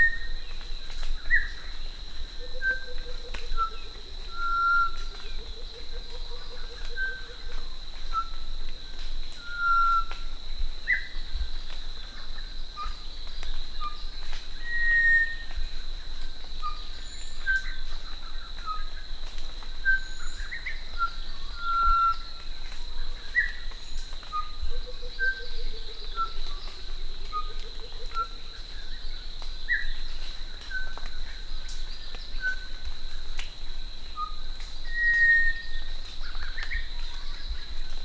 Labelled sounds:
Brown Illadopsis (Illadopsis fulvescens)
- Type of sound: song
- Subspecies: ugandae
- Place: Ngogo Research Camp, Kibale National Park, Kabarole, Western Region, Uganda
- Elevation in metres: 1400
- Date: 2013-03-07 06:45